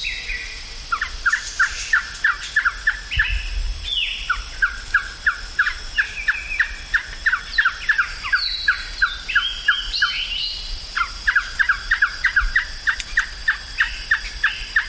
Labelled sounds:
Grey-cheeked Tit-Babbler (Mixornis flavicollis)